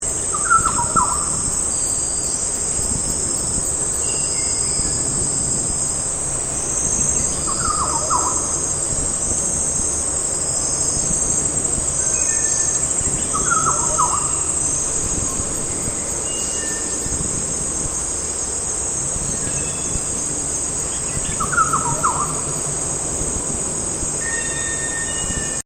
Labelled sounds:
Brown Oriole (Oriolus szalayi)
- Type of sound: song
- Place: Mile 38, Freeport, Mimika, Papua, Indonesia
- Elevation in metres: 200
- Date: 2000-08-06 17:00